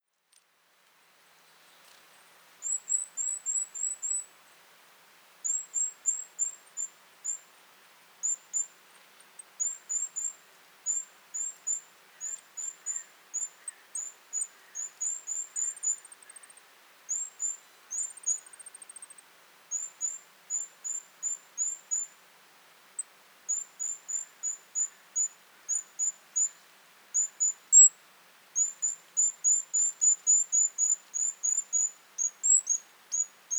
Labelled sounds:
Goldcrest (Regulus regulus)
- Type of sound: call
- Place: Penu, Häädemeeste Parish, Pärnu maakond, Estonia
- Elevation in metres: 10
- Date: 2021-09-22 21:30